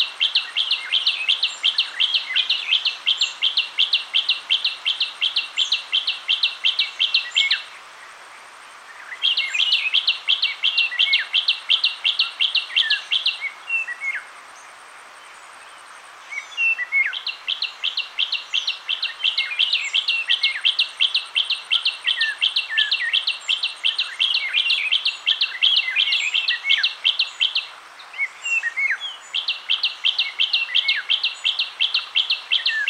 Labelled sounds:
Grey Apalis (Apalis cinerea)
- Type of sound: song